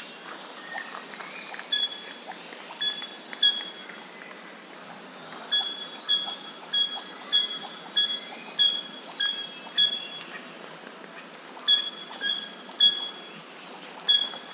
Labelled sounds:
Chestnut Wattle-eye (Platysteira castanea)